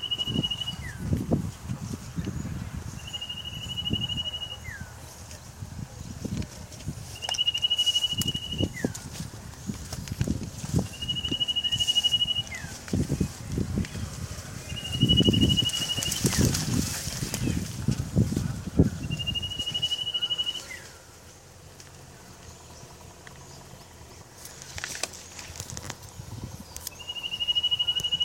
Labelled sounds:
Common Iora (Aegithina tiphia)
- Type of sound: song